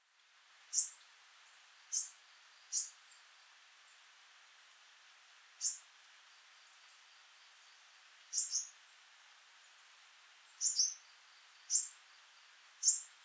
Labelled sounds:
Crimson Sunbird (Aethopyga siparaja)
- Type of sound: call
- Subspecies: mangini
- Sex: male
- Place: Tad Kuang Si (spring area), Luang Prabang, Laos
- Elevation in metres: 600
- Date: 2021-04-04 06:50
- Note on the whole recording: Calls by male feeding in flowering bush, under light rain